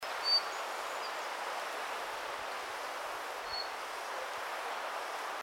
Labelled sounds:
Common Redstart (Phoenicurus phoenicurus)
- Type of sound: call
- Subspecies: samamisicus
- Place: Samtskhe-Javakheti, Georgia
- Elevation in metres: 1300
- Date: 2013-07-06 12:00